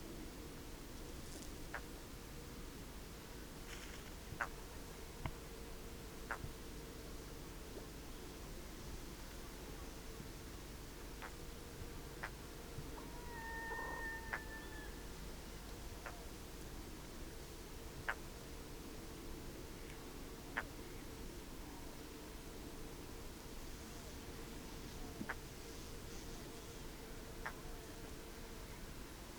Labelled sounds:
Willow Ptarmigan (Lagopus lagopus)